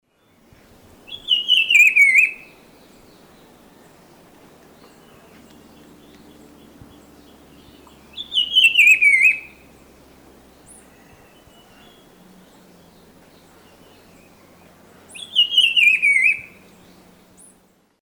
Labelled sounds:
Black-billed Peppershrike (Cyclarhis nigrirostris)
- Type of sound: song
- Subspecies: nigrirostris
- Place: Napo: 'Cabañas San Isidro', 1-2 km SW Cosanga, Ecuador
- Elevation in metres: 2050